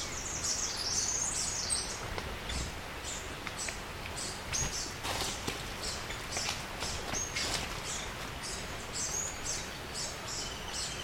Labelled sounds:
Three-striped Warbler (Basileuterus tristriatus)